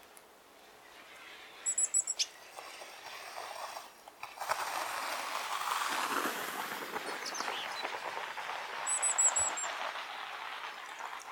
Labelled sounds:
Willow Tit (Poecile montanus)